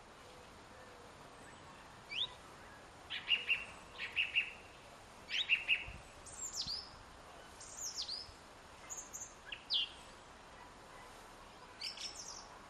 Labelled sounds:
Song Thrush (Turdus philomelos)
- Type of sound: song